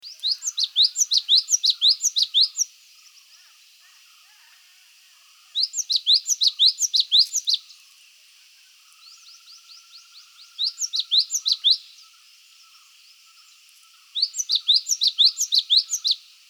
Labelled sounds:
Cinereous Tit (Parus cinereus)
- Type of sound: song
- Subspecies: mahrattarum
- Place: Thattekad Bird Sanctuary--Urulanthanni, Idukki County, Kerala, India
- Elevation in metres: 60
- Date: 2016-02-01 16:59